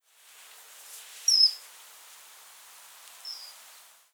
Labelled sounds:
Common Kingfisher (Alcedo atthis)
- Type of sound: flight call
- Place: Reola, Ülenurme Parish, Tartu maakond, Estonia
- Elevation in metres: 30
- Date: 2020-09-08 10:00